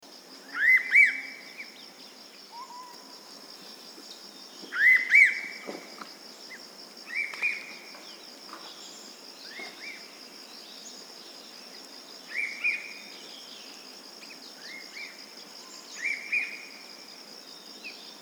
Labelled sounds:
Ornate Pitta (Pitta concinna)
- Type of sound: song
- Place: Pantar Island, near Baranusa, site 2, East Nusa Tenggara, Indonesia
- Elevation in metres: 20
- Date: 2013-10-18 07:30